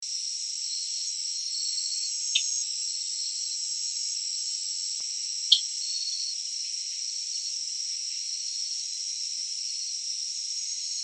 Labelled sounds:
Black-tailed Crake (Zapornia bicolor)
- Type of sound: call
- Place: Doi Inthanon National Park, crake marsh, Thailand
- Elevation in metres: 1300
- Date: 2012-03-24